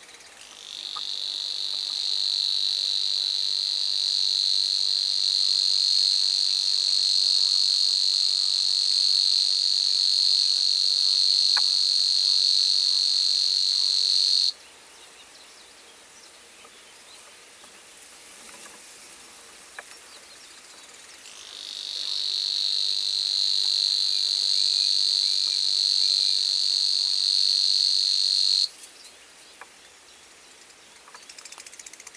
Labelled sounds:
Savi's Warbler (Locustella luscinioides)